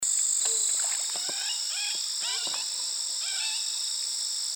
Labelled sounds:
Least Grebe (Tachybaptus dominicus)
- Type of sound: call
- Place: Laguna Volcanes, Santa Cruz, Bolivia
- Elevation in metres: 1100
- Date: 2012-09-11 06:00
- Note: Natural honk calls from several individuals (chasing?) on pond. Pre-dawn